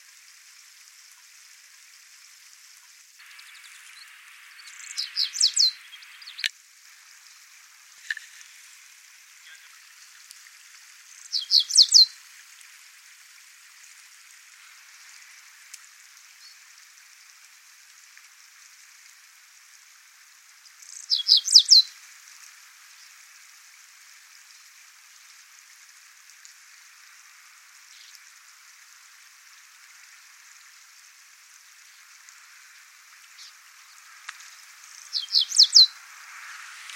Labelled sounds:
Cinnamon-breasted Bunting (Emberiza tahapisi)
- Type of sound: song